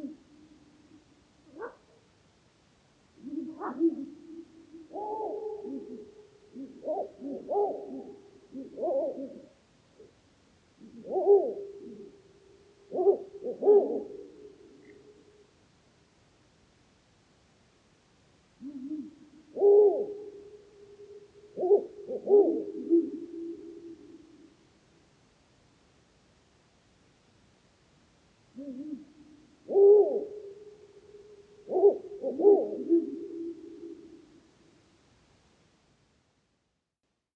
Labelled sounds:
Ural Owl (Strix uralensis)
- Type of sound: song